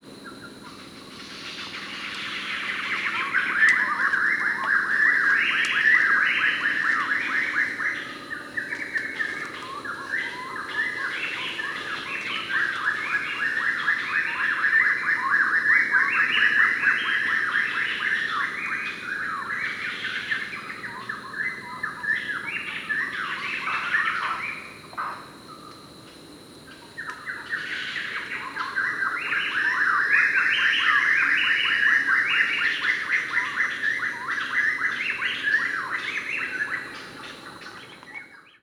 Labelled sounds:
Black-hooded Laughingthrush (Garrulax milleti)
- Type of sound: call
- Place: Da Lat area, Lam Dong Province, Vietnam
- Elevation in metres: 1500
- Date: 2013-01-05 15:30